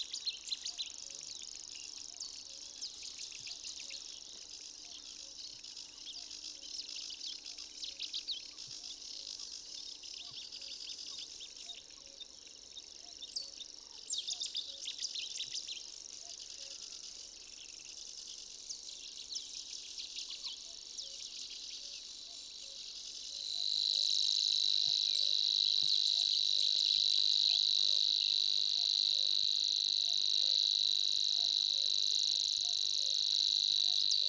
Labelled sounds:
Savi's Warbler (Locustella luscinioides)
- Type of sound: song